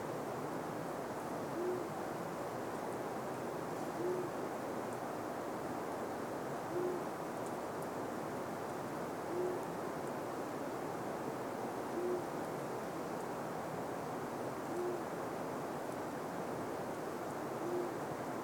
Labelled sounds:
Long-eared Owl (Asio otus)
- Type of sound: song